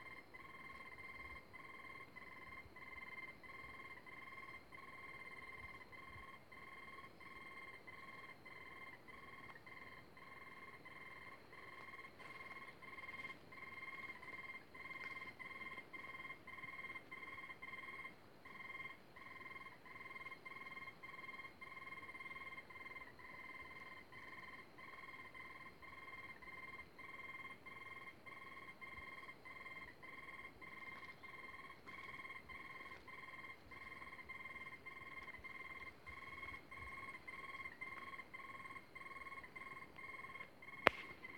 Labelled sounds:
Tatama Tapaculo (Scytalopus alvarezlopezi)
- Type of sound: song